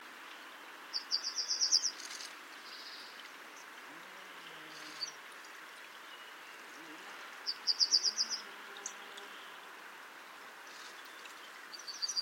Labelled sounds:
Yellowhammer (Emberiza citrinella)
- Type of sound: song
- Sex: male
- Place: Sagelvvatn, Balsfjord, Troms, Norway
- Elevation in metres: 90
- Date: 2018-05-07 05:00
- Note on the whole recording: Zoom F4, Telinga Pro-X